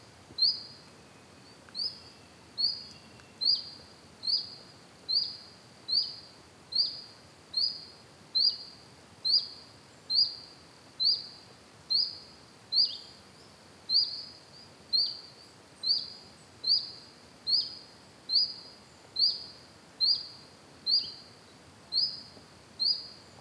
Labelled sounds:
Common Chiffchaff (Phylloscopus collybita)
- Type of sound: call